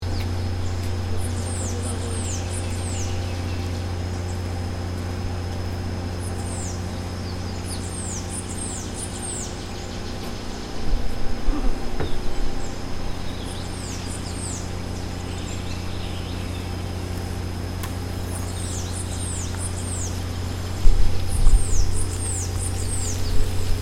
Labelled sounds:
Grey-headed Tanager (Eucometis penicillata)
- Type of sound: song
- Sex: male
- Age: adult
- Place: Guaduas, Cundinamarca, Colombia
- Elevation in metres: 1300
- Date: 2017-04-12 06:00
- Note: Same individual as XC506986, but two minutes later